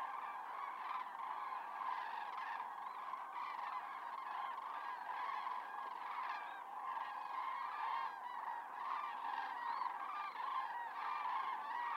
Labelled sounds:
Common Crane (Grus grus)